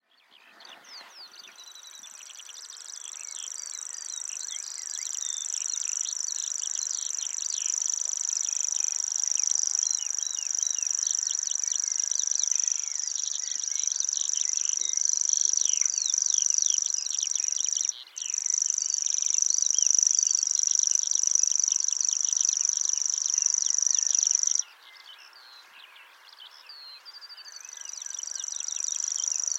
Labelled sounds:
Common Grasshopper Warbler (Locustella naevia)
- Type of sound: song
- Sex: male
- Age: adult
- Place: Bro, Upplands-Bro Municipality, Stockholms län, Sweden
- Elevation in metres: 10
- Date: 2021-05-22 10:30